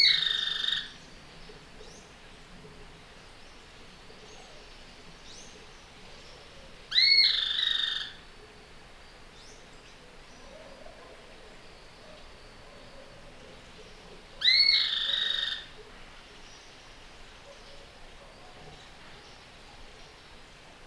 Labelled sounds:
Cliff Flycatcher (Hirundinea ferruginea)
- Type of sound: song